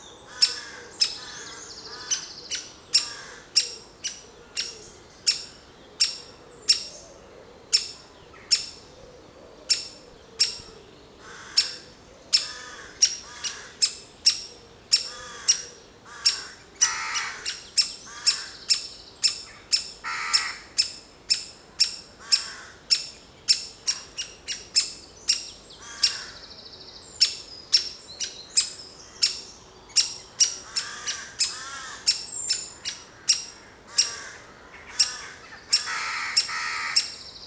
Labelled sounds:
Great Spotted Woodpecker (Dendrocopos major)